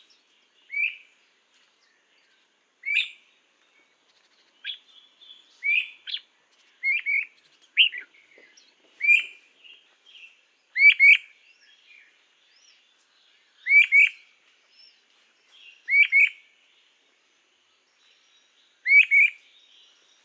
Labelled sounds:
Greater Necklaced Laughingthrush (Pterorhinus pectoralis)
- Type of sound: call
- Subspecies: picticollis
- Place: Pak Sha O, Sai Kung District, New Territories, Hong Kong, China
- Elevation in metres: 70
- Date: 2021-03-16 07:30